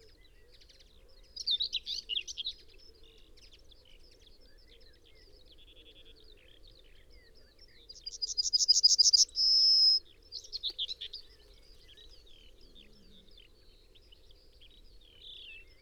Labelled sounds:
Yellowhammer (Emberiza citrinella)
- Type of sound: song